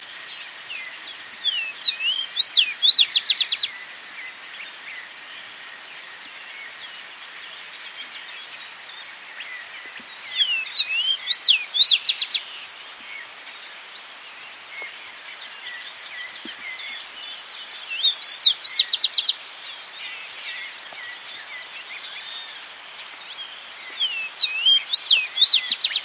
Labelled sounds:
Rufous-collared Sparrow (Zonotrichia capensis)
- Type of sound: song
- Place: 'piste Armontabo', piste de Saut Maripa, Saint-Georges, French Guiana
- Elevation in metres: 90
- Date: 2019-01-26 15:30